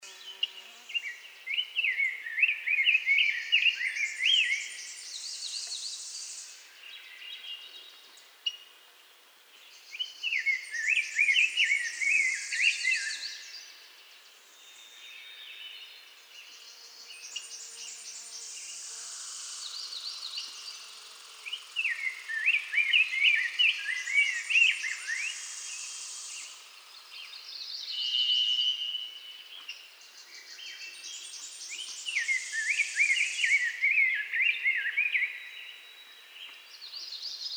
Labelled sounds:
Rose-breasted Grosbeak (Pheucticus ludovicianus)
- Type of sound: call, song
- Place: Beaver Lake Recreation Site, Liard Highway Km 10, British Columbia, Canada
- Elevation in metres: 550
- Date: 2014-06-15 04:06
- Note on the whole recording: 4th recording of this individual (all recordings of this species at this spot probably of the same individual (or pair)